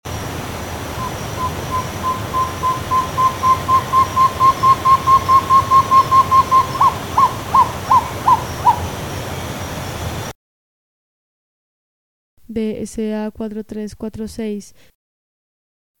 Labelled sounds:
Short-tailed Antthrush (Chamaeza campanisona)
- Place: Vereda La Esmeralda, Alto río Yurayaco, Colombia
- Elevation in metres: 1000
- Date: 2000-01-09